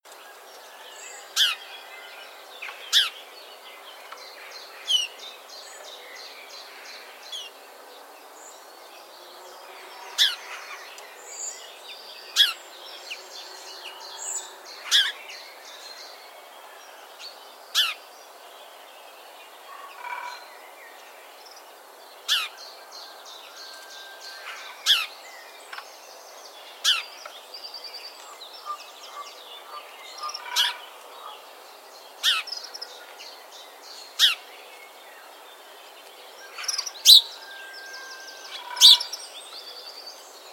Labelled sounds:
House Sparrow (Passer domesticus)
- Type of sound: call, song
- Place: Geel, Antwerpen, Vlaanderen, Belgium
- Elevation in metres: 20
- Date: 2020-04-04 07:30